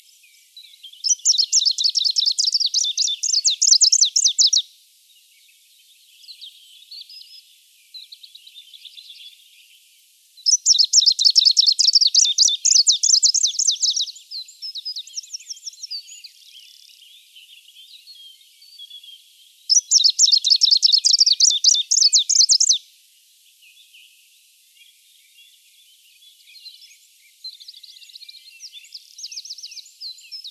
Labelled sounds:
Greenish Warbler (Phylloscopus trochiloides)
- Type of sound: song
- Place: Gruyères, La Veveyse, Canton of Fribourg, Switzerland
- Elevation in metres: 1400
- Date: 2014-06-02 08:30